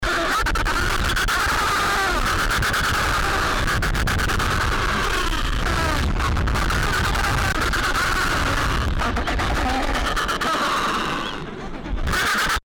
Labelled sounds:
Adelie Penguin (Pygoscelis adeliae)
- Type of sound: song
- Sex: female, male
- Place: Base Yelcho, Antarctica
- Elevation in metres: 0
- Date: 2005-01-12 09:30
- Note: It was very windy so the sound breaks. Several pairs were breeding colony